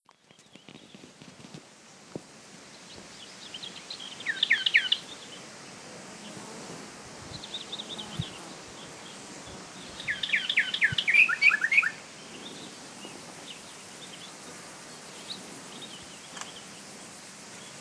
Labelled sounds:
Eastern Orphean Warbler (Curruca crassirostris)
- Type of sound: song
- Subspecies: jerdoni
- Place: Aman Kutan, Kashkadarya Province, Uzbekistan
- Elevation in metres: 1600
- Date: 2015-05-25 08:00